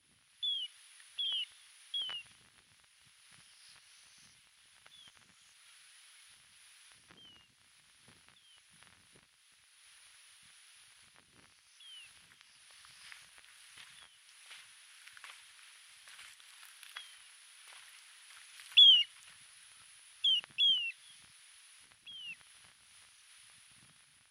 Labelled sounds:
Forbes's Plover (Charadrius forbesi)
- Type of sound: call
- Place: Plaine du Sô, Abomey-Calavi, Benin
- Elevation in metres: 0
- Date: 2014-11-30 11:30
- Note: at least three birds calling in this cut - birds were flushed from a field